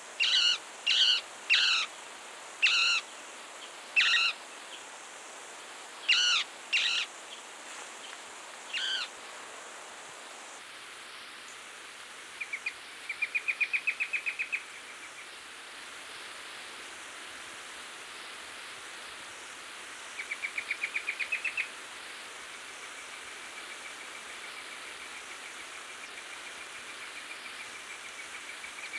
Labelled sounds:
Black-hooded Antwren (Formicivora erythronotos)
- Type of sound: call